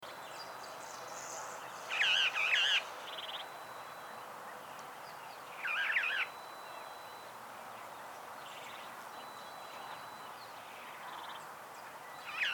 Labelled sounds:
Cape Starling (Lamprotornis nitens)
- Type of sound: call
- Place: Polokwane Game Reserve, Polokwane, Limpopo, South Africa
- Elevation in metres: 1300
- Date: 2019-10-29 10:57